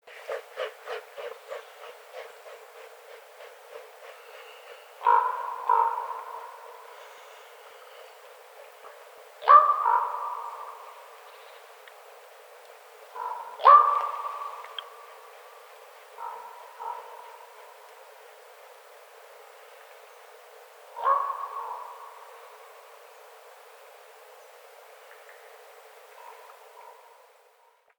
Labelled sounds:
Northern Raven (Corvus corax)
- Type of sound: flight call
- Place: Gmina Iłowo-Osada (near Iłowo-Osada), Działdowo County, Warmian-Masurian Voivodeship, Poland
- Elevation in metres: 140
- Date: 2013-11-11 10:30